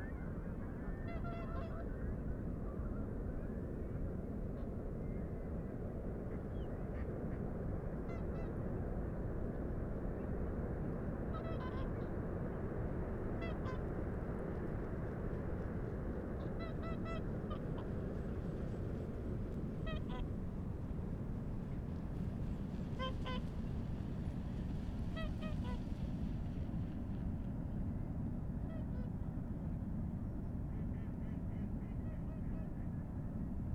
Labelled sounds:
Whooper Swan (Cygnus cygnus)